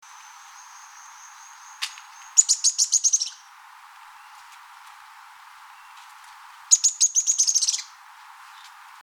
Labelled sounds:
Pallid Spinetail (Cranioleuca pallida)
- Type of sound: song
- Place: São Francisco Xavier, São José dos Campos, São Paulo state, Brazil
- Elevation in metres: 1300
- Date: 2011-06-19 08:00